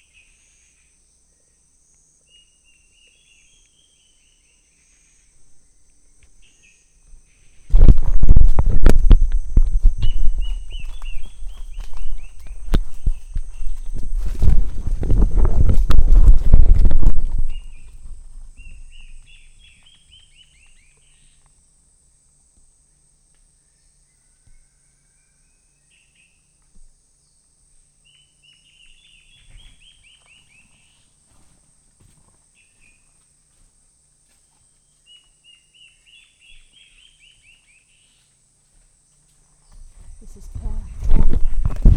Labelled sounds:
Peruvian Warbling Antbird (Hypocnemis peruviana)
- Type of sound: ? song